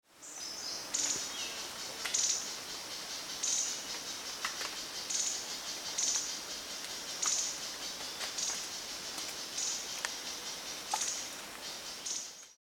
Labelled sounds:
Grey-bellied Tesia (Tesia cyaniventer)
- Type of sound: call
- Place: Dosdewa Forest Trail, Karimganj, Assam, India
- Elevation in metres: 80
- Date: 2018-12-28 10:00